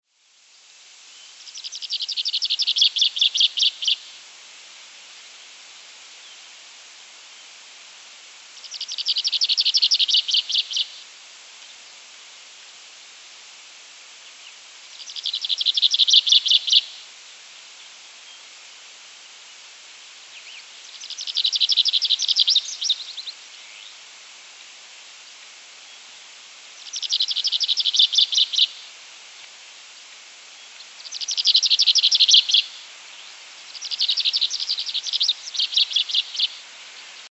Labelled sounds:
Greenish Yellow Finch (Sicalis olivascens)
- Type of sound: song
- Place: Quillacolla, Cochabamba, Bolivia
- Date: 1997-03-30